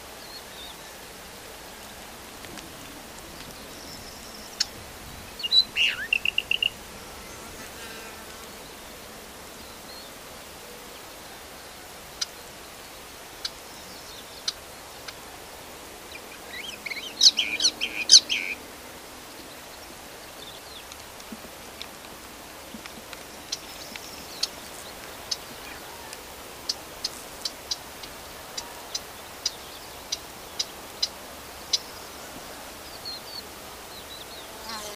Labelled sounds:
Eastern Orphean Warbler (Curruca crassirostris)